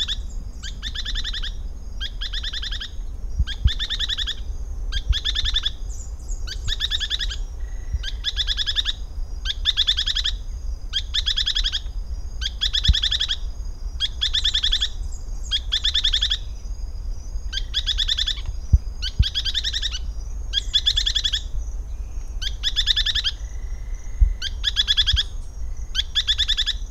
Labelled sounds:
Spix's Spinetail (Synallaxis spixi)
- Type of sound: song